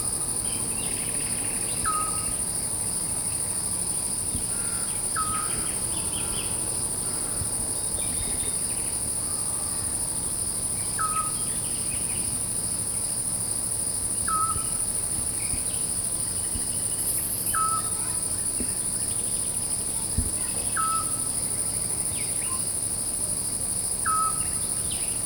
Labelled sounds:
Eurasian Scops Owl (Otus scops)
- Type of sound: song
- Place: Arrondissement de Toulon (near Le Pradet), Var, Provence-Alpes-Côte d'Azur, France
- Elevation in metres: 30
- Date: 2022-06-17 21:40